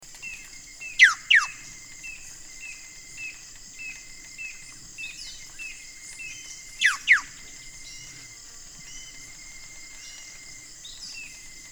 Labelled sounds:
Azure-naped Jay (Cyanocorax heilprini)
- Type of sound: call
- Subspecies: heilprini
- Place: Mitu, Vaupes, Colombia
- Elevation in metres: 190
- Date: 2011-06-08 10:30
- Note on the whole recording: calls from one a flock of six, along the edge of a clearing in terra firme forest